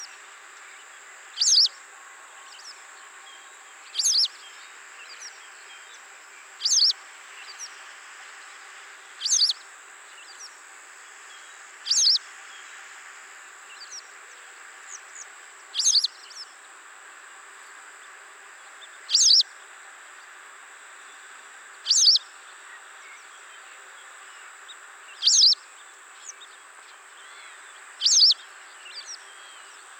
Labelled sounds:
White Wagtail (Motacilla alba)
- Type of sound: call
- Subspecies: leucopsis
- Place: San Tin Fishponds, New Territories, Hong Kong, China
- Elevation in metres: 0
- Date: 2020-12-09 09:00
- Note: Normalised, HP filter 12dB at 500Hz